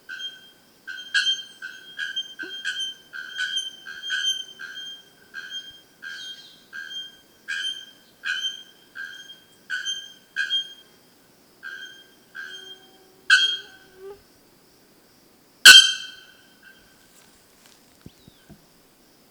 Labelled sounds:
Bare-throated Bellbird (Procnias nudicollis)